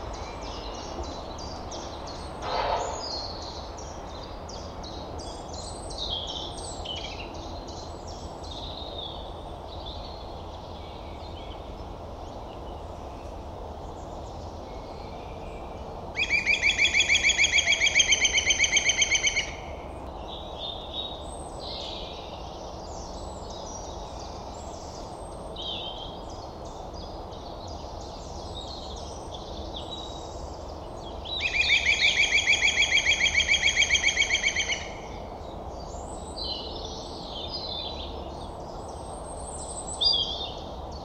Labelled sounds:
Iberian Green Woodpecker (Picus sharpei)
- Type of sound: Advertising call